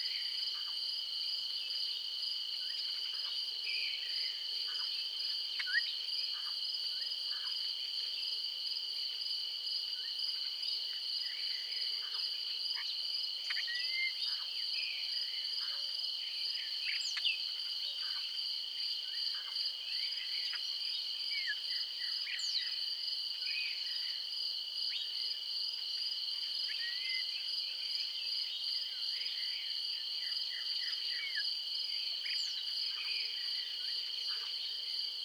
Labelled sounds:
Hooded Oriole (Icterus cucullatus)